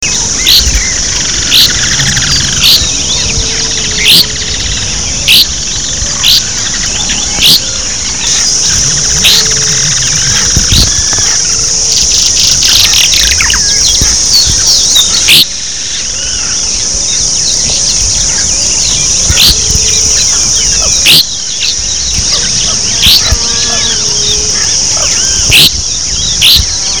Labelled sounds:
White-rumped Swallow (Tachycineta leucorrhoa)
- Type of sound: flight call
- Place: Reserva Ecológica de Guapiaçu, RJ, Brazil
- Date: 2007-10-30 8:10